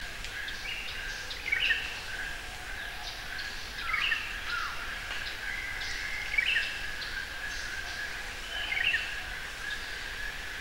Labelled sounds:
White-bellied Wren (Uropsila leucogastra)
- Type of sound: song
- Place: Bonampak, Chiapas, Mexico
- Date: 2003-04-10 10:00
- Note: ID certainty 100%. (Archiv. tape 165 side A track 1 seq. B)